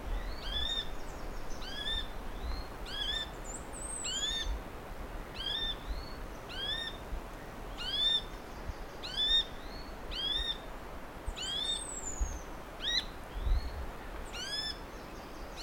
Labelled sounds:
Rufous Spinetail (Synallaxis unirufa)
- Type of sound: song